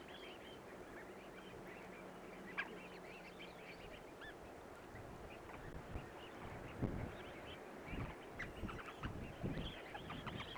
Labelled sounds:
Dunlin (Calidris alpina)